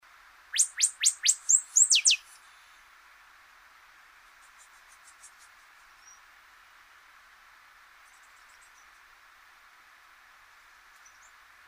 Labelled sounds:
Tit-like Dacnis (Xenodacnis parina)
- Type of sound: song
- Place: Llanganuco Lakes, Huascarán National Park, Peru
- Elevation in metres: 4000
- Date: 2011-01-13